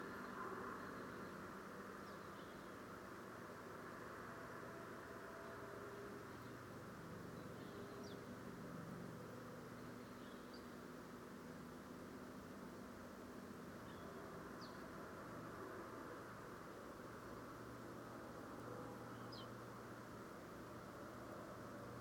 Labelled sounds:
Ortolan Bunting (Emberiza hortulana)
- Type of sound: nocturnal flight call
- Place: Saint-Junien, Haute-Vienne, Nouvelle-Aquitaine, France
- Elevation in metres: 220
- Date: 2021-09-01 05:01